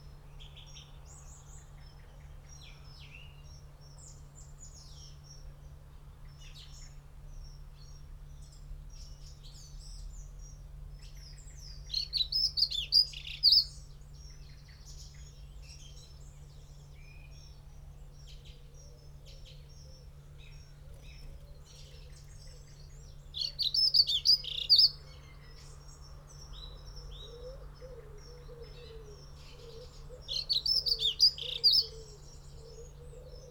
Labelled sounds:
Dunnock (Prunella modularis)